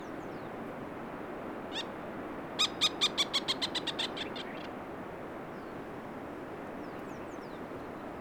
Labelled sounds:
Arabian Woodpecker (Dendrocoptes dorae)
- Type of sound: call
- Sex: male
- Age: adult
- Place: Tanomah, Tanomah, Aseer Province, Saudi Arabia
- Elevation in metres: 2400
- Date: 2023-10-08 07:30